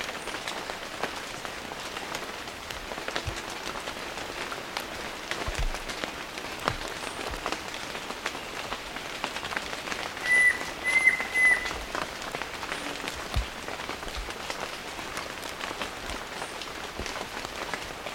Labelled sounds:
White-bellied Antpitta (Grallaria hypoleuca)